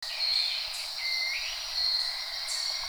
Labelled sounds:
Olivaceous Flatbill (Rhynchocyclus olivaceus)
- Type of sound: song
- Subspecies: olivaceus
- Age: adult
- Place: Prado, Bahia, Brazil
- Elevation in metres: 60
- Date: 2020-09-21 06:30
- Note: FCF 02901